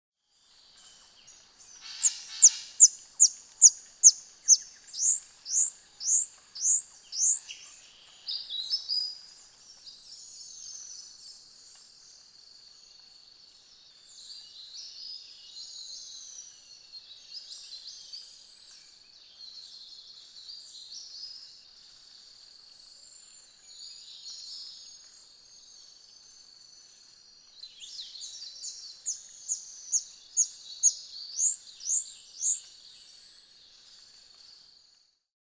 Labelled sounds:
Hylocitrea (Hylocitrea bonensis)
- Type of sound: call
- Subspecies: bonensis
- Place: Lore Lindu National Park - Lake Tambing area, Indonesia
- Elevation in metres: 1700
- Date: 2019-12-18 08:30